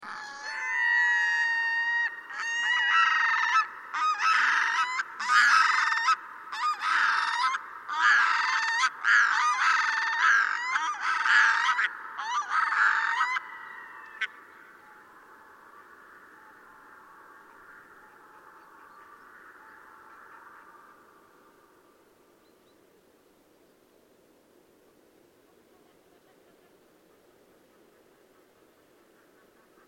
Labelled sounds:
Red-throated Loon (Gavia stellata)
- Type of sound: call, song
- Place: Knuthöjdmossen, Hällefors Närke, Sweden
- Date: 2010-07-19 05:00
- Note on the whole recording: in background neighbour answer territorial call and flight call from one more bird